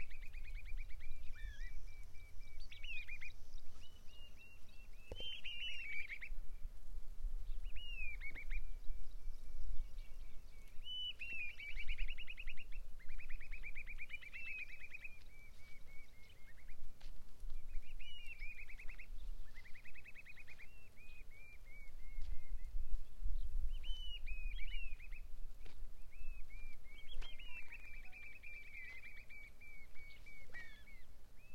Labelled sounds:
Afghan Babbler (Argya huttoni)